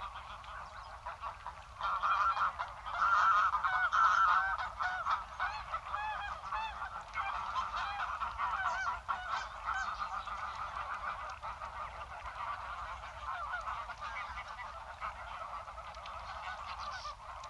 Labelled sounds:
Greylag Goose (Anser anser)